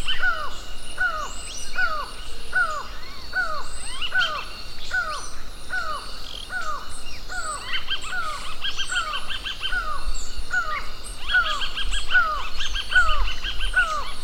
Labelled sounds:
Laughing Falcon (Herpetotheres cachinnans)
- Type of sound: call